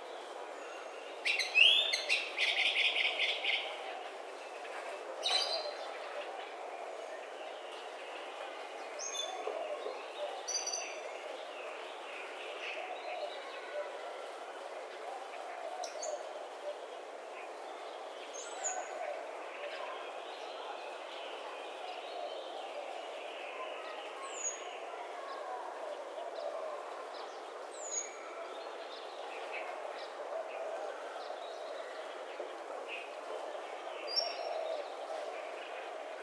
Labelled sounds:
Chinese Blackbird (Turdus mandarinus)